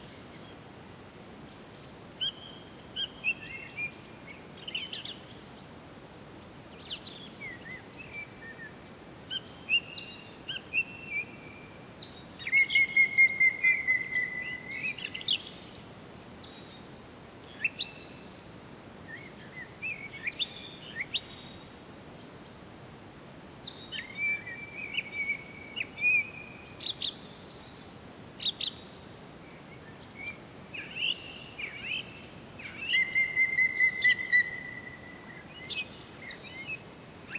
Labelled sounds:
Grey-headed Woodpecker (Picus canus)